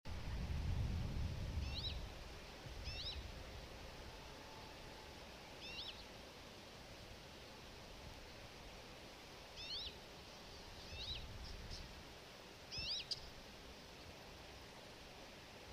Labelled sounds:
Rock Sparrow (Petronia petronia)
- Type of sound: song
- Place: Matera, Matera, Basilicata, Italy
- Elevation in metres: 400
- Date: 2014-08-16 07:30